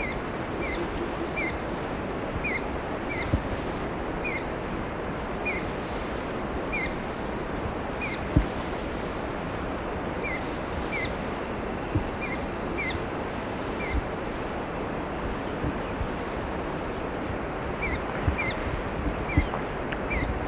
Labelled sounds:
Shikra (Accipiter badius)
- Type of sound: call